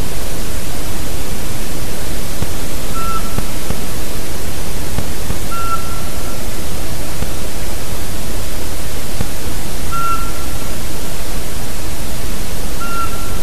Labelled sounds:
Eurasian Pygmy Owl (Glaucidium passerinum)